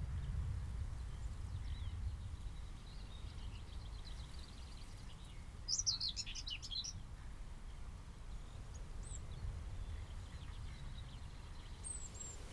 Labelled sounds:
Common Whitethroat (Curruca communis)
- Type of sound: song